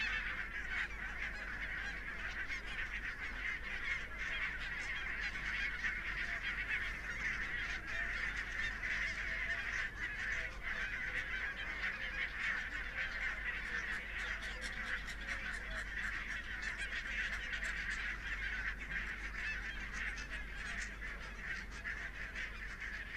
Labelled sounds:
Barnacle Goose (Branta leucopsis)